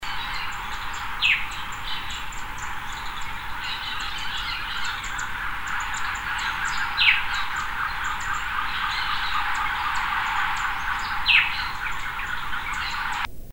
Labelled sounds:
Buff-breasted Wren (Cantorchilus leucotis)
- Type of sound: call
- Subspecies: venezuelanus
- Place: Finca Casablanca (desembocadura Rio Julian), Dibulla, La Guajira, Colombia
- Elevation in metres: 1
- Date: 2001-05-20 08:00